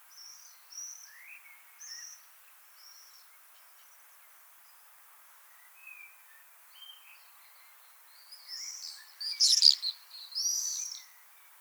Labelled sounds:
Common Swift (Apus apus)
- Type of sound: flight call